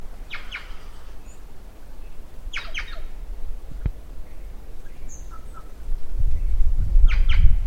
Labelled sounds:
Plush-crested Jay (Cyanocorax chrysops)
- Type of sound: song
- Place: Estação Ecológica Mata Preta, Abelardo Luz, Santa Catarina, Brazil
- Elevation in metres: 950
- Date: 2014-03-28 09:30